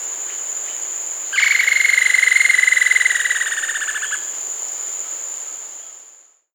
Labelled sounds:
Zimmer's Woodcreeper (Dendroplex kienerii)
- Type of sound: song
- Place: Reserva Natural Palmarí, Rio Javarí, AM, Brazil
- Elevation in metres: 80
- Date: 2020-09-26 09:30
- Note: Same ind. as XC591391 after playback of its own song